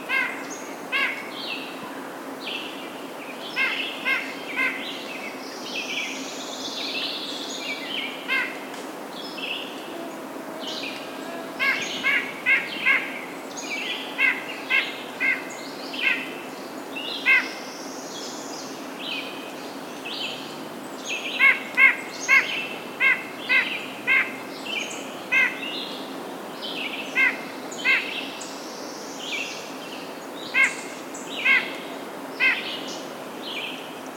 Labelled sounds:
White-breasted Nuthatch (Sitta carolinensis)
- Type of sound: call